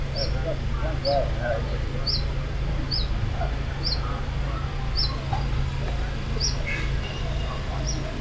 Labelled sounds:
Common Chiffchaff (Phylloscopus collybita)
- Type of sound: call
- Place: Taranta Peligna, Province of Chieti, Abruzzo, Italy
- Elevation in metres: 750
- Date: 2022-08-16 15:45